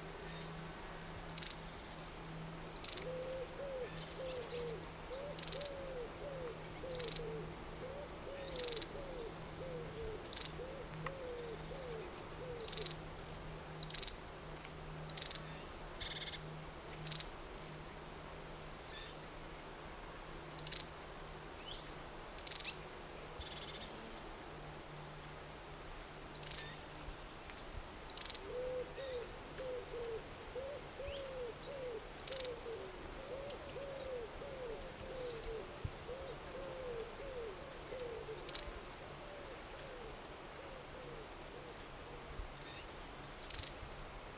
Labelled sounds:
Long-tailed Tit (Aegithalos caudatus)